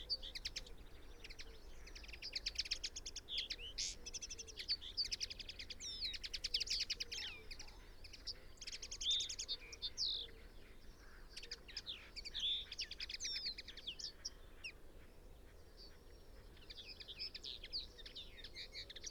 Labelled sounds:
Common Linnet (Linaria cannabina)
- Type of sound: call, song
- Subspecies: occidentalis
- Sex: male
- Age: adult
- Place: Ryedale District, (near Helperthorpe), North Yorkshire, England, United Kingdom
- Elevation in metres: 80
- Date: 2021-04-25 07:25
- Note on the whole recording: Linnet song ... call ... dpa 4060s in parabolic to MixPre3 ... not edited ... background noise